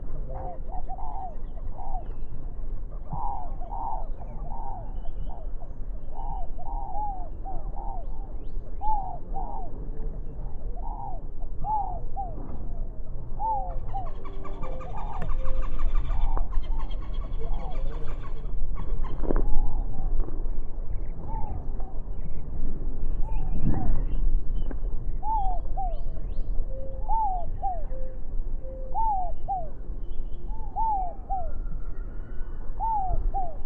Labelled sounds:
Inca Dove (Columbina inca)
- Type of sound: song
- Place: General Bravo, Nuevo León, Mexico
- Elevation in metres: 260
- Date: 2017-07-15 16:30